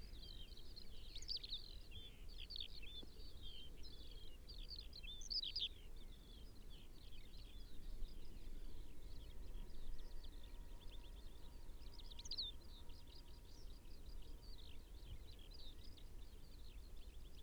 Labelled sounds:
Eurasian Skylark (Alauda arvensis)
- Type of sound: call, flight call, song
- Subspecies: arvensis
- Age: adult
- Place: Ryedale District (near West Lutton), North Yorkshire, England, United Kingdom
- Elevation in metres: 120
- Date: 2023-06-28 08:18
- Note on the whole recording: Skylark call ... trill ... song ... not edited ... background noise ... two birds shadowing one another ... joined by a third ... one climbed into song